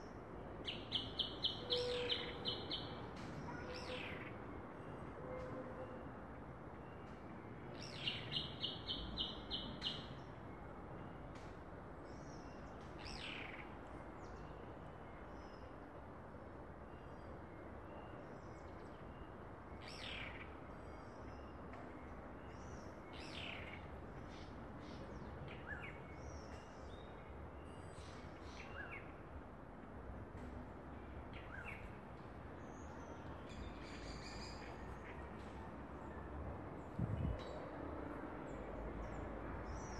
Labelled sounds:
Yellow-whiskered Greenbul (Eurillas latirostris)
- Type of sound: call
- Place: Nairobi, Nairobi County, Kenya
- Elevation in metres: 1700
- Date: 2017-06-07 13:13
- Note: There are 3 different birds that I can't recognise in the recording. They were in the undergrowth of the arboretum